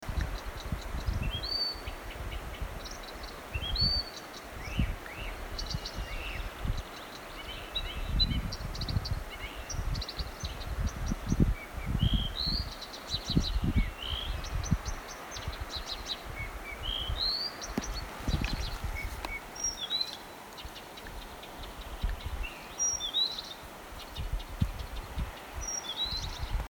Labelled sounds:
Blyth's Reed Warbler (Acrocephalus dumetorum)
- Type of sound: song
- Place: Storjungfrun, Söderhamn, Gävleborgs län, Sweden
- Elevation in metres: 0
- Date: 2019-06-08 08:34